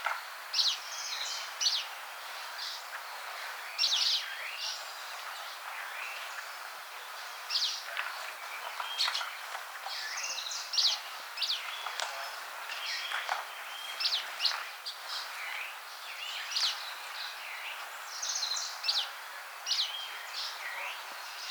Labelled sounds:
Yemen Serin (Crithagra menachensis)
- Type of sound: call
- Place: Wadi Darbat, Dhofar Governorate, Oman
- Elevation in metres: 200
- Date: 2021-11-07 15:30